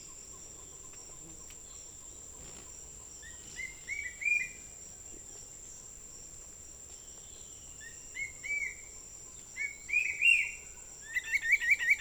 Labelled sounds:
Bright-rumped Attila (Attila spadiceus)